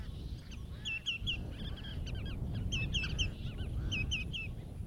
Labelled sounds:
Common Greenshank (Tringa nebularia)
- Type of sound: flight call
- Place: Assouindé, Sud-Comoé, Ivory Coast
- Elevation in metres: 10
- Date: 2016-02-14 08:00